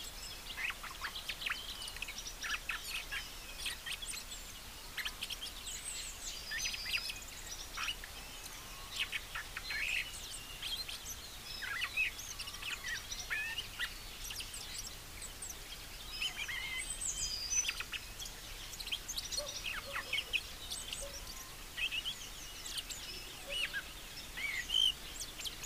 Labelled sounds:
Song Thrush (Turdus philomelos)
- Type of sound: subsong